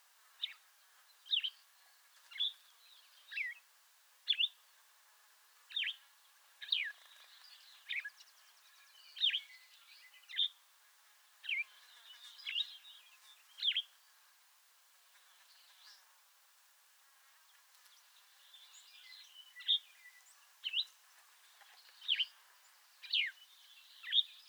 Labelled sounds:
Grey Vireo (Vireo vicinior)
- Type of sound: song